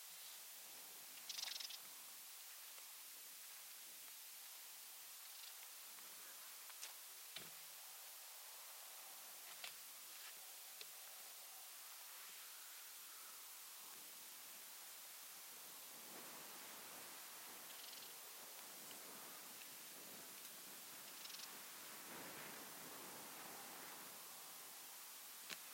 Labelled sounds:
Desert Whitethroat (Curruca minula)
- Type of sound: call